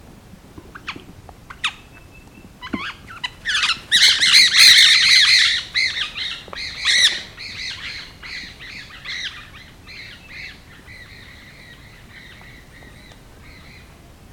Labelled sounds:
Santa Marta Parakeet (Pyrrhura viridicata)
- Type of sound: flight call
- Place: San Lorenzo road, Santa Marta mountains, Magdalena, Colombia
- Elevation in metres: 2200
- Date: 2016-04-05 11:00